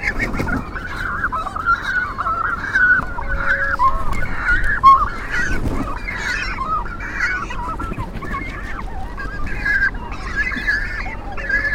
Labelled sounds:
European Shag (Gulosus aristotelis)